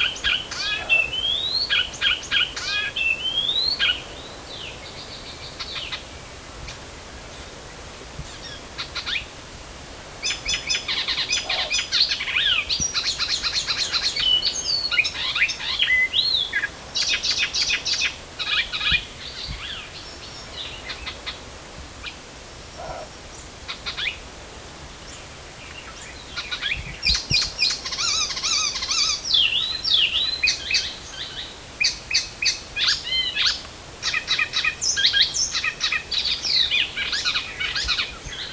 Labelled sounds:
Icterine Warbler (Hippolais icterina)
- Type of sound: song